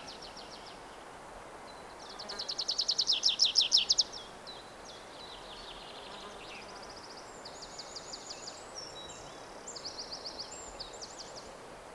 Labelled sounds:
Tree Pipit (Anthus trivialis)
- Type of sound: song